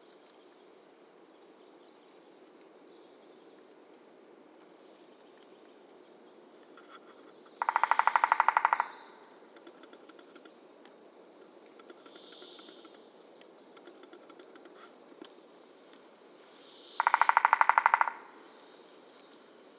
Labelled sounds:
Eurasian Three-toed Woodpecker (Picoides tridactylus)
- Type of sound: drumming